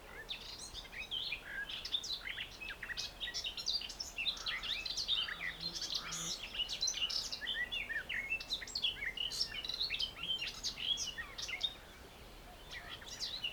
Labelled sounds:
Barred Warbler (Curruca nisoria)
- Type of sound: song
- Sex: male
- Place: Gmina Mońki (near Mońki), Powiat moniecki, Podlaskie, Poland
- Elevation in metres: 180
- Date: 2022-05-23 06:30